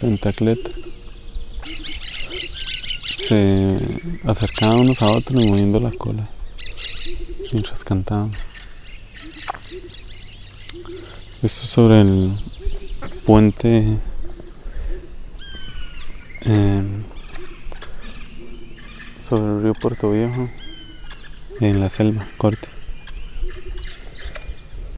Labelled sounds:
Rufous Motmot (Baryphthengus martii)
- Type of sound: song